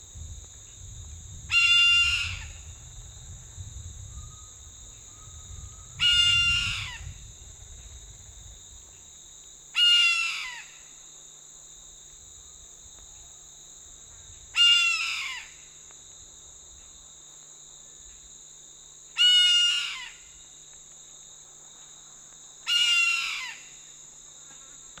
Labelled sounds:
Black Caracara (Daptrius ater)
- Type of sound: call, subsong
- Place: Baures (near Puerto Engaño), Itenez, Beni Department, Bolivia
- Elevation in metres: 160
- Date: 2021-05-08 15:44